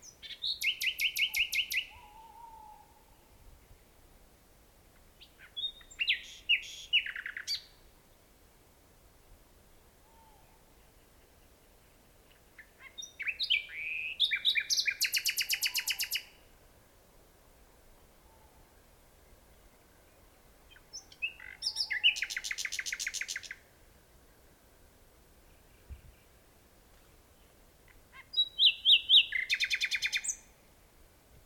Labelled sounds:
Common Nightingale (Luscinia megarhynchos)
- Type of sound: song